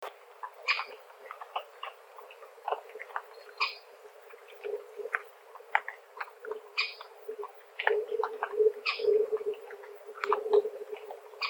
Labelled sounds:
Great Spotted Woodpecker (Dendrocopos major)
- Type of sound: alarm call
- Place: Augsburg, Siebenbrunn-Süd north, Germany
- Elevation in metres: 500
- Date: 2017-10-01 09:30